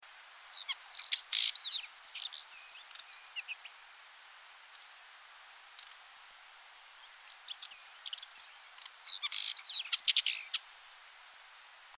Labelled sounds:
Madagascar Stonechat (Saxicola sibilla)
- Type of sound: song
- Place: Bemenavika, Madagascar
- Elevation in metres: 1700
- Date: 2019-08-14